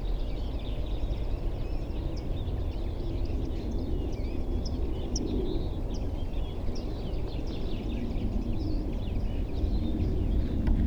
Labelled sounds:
Yellowhammer (Emberiza citrinella)
- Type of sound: call
- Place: Arrondissement Leuven (near Bertem), Vlaams-Brabant, Vlaams Gewest, Belgium
- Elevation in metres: 50
- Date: 2023-02-27 10:00